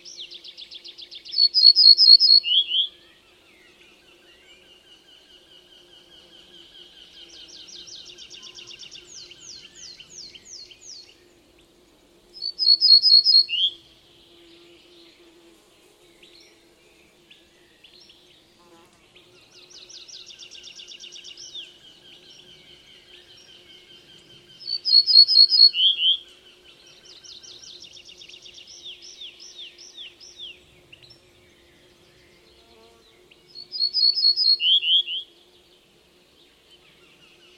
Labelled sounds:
Ortolan Bunting (Emberiza hortulana)
- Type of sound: song